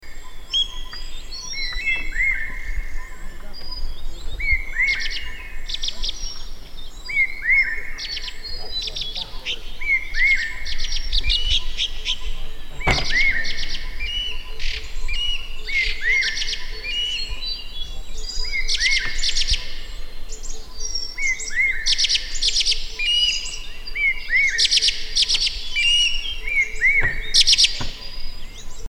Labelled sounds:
Yellow-billed Blue Magpie (Urocissa flavirostris)
- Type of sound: flight call
- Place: Eaglenest Wildlife Sanctuary, Arunachal Pradesh, India
- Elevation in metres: 2200
- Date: 2012-04-22 04:30
- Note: just as it was getting light - bird moving from roost site